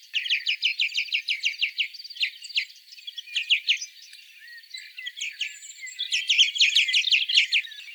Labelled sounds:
European Greenfinch (Chloris chloris)
- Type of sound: call
- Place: Roccalbegna, Provincia di Grosseto, Toscana, Italy
- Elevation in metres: 1000
- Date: 2017-05-13 20:00